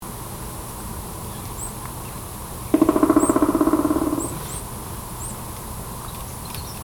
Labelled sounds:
Pileated Woodpecker (Dryocopus pileatus)
- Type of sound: drumming
- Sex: male
- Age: adult
- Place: Tama (near Burlington), Des Moines, Iowa, United States
- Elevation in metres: 220
- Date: 2021-01-03 09:00
- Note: In deciduous woodland about 90m away